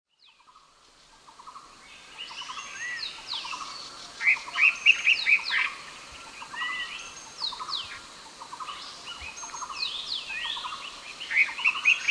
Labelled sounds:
Flavescent Bulbul (Pycnonotus flavescens)
- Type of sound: song
- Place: Deo Nui San, Vietnam
- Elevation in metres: 1300